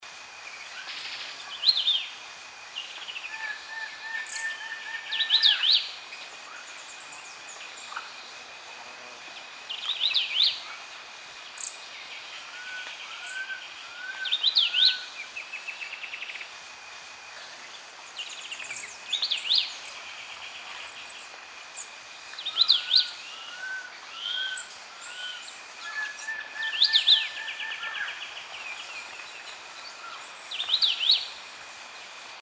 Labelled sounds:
Dusky-capped Greenlet (Pachysylvia hypoxantha)
- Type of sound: song
- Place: Parque Estadual Chandless, Santa Rosa do Purus, Acre, Brazil
- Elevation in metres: 280
- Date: 2008-08-09 11:01